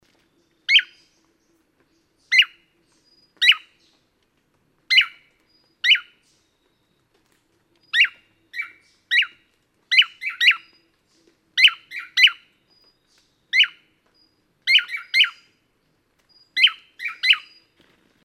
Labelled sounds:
Blue Manakin (Chiroxiphia caudata)
- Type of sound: song
- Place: Parque Estadual Intervales. Barra Grande, Brazil
- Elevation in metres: 800
- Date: 2004-04-06 07:40